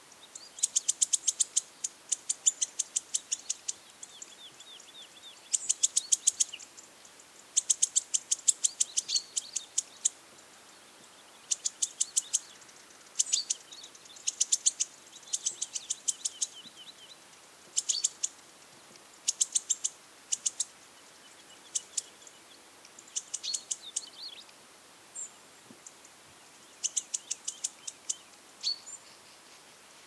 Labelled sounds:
Zitting Cisticola (Cisticola juncidis)
- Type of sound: call
- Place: Budens, Vila do Bispo, Faro, Portugal
- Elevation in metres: 130
- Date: 2020-10-29 08:30